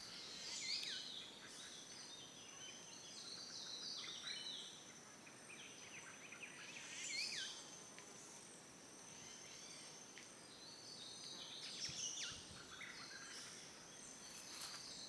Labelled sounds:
Red-crowned Malimbe (Malimbus coronatus)
- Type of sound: call, subsong
- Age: adult
- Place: Djomo, Bayanga, Sangha-Mbare, Central African Republic
- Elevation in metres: 380
- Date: 2021-01-16 09:30